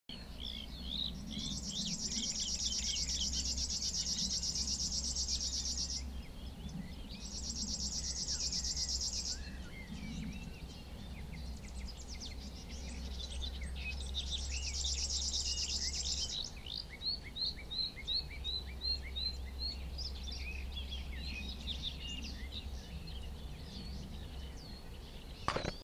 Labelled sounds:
River Warbler (Locustella fluviatilis)
- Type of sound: song
- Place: Cesta v Gorice, Ljubljana-Vič, Slovenia
- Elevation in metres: 280
- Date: 2016-05-24 10:00